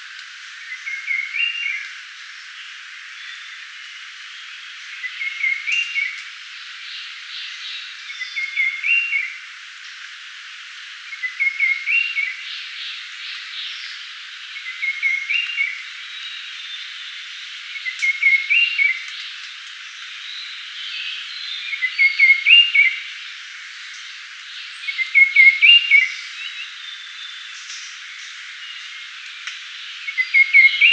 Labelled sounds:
Dapple-throat (Arcanator orostruthus)
- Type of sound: song